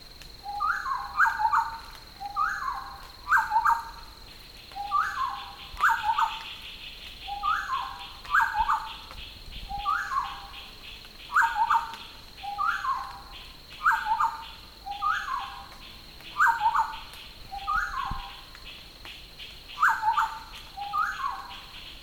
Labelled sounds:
Large Scimitar Babbler (Erythrogenys hypoleucos)
- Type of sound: song
- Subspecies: hainana
- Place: Hainan Sheng, China
- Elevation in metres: 900
- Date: 2018-12-25 07:30
- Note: a pair singing in an ask and answer pattern